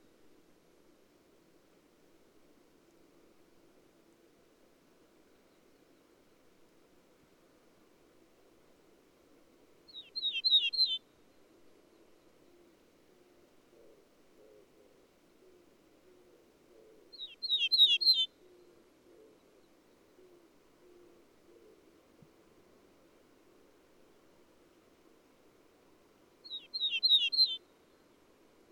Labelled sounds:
Ortolan Bunting (Emberiza hortulana)
- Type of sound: song